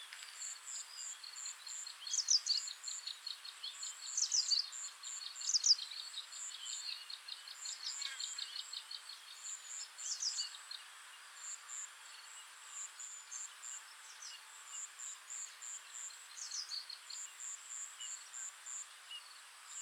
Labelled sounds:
Grey-breasted Prinia (Prinia hodgsonii)
- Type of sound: song